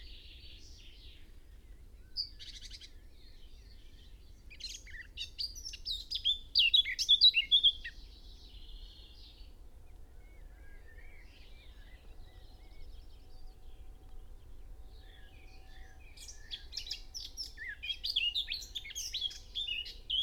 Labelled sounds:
Eurasian Blackcap (Sylvia atricapilla)
- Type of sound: song